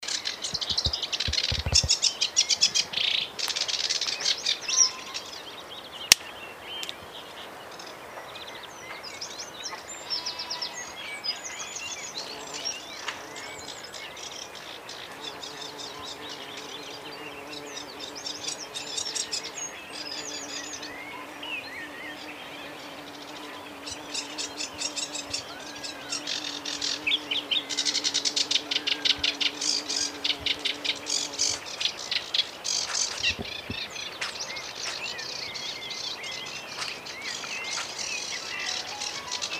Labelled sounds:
Sedge Warbler (Acrocephalus schoenobaenus)
- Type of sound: song
- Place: Meeslouwerpolder, Vlietlanden, Leidschendam, Netherlands
- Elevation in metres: 0
- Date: 2010-04-19 20:00
- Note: bird seen; position exact